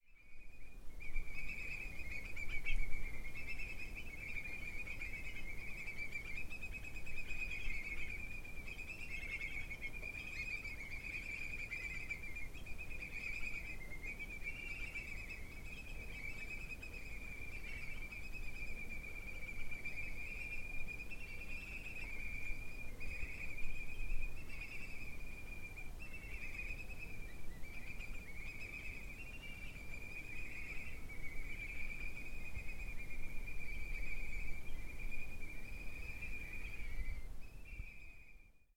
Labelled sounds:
Eurasian Whimbrel (Numenius phaeopus)
- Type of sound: call
- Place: Inishbofin, County Galway, Ireland
- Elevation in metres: 20
- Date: 2013-08-27 23:30
- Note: The sheer panic that preceded this recording is part of the excitement of unexpectedly being in the right place at the right time - provided you can lay your hands on a sound recorder. I was on Inishbofin, west of Co. Galway, indoors on a calm August night but the cottage windows were open. I heard Whimbrels calling from in the night sky. Whimbrels are very common on Inishbofin in spring but quite scarce in autumn (when migrants take an overseas route from Iceland to Africa). I managed to grab my recorder and dash outside in time to capture the sound of several birds (I never saw them) passing south. It was a cloudy, moon-less night: possibly this is why the birds drifted in from the sea and hit the far west of Ireland?